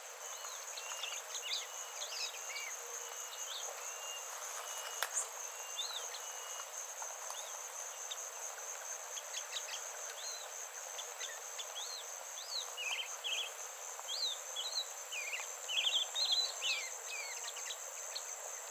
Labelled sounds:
Masked Gnatcatcher (Polioptila dumicola)
- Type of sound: female song?